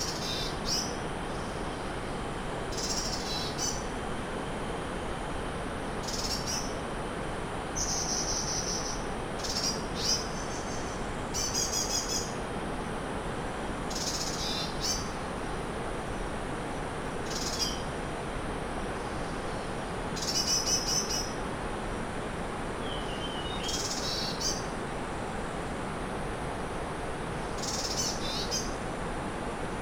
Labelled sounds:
White-bellied Erpornis (Erpornis zantholeuca)